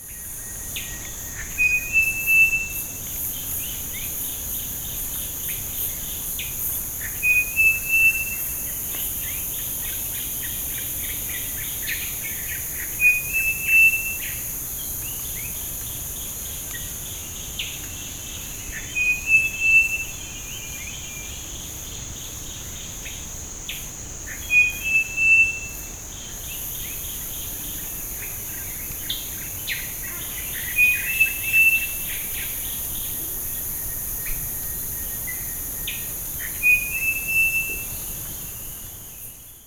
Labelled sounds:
Scaly-breasted Illadopsis (Illadopsis albipectus)
- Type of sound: song
- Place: Mabira Forest Reserve (The Rain Forest Lodge), Buikwe district, Uganda
- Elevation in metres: 1300
- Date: 2013-06-16 09:45
- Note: Singing from fairly high up in a tree (5-6m) in dense forest. Same bird as XC138925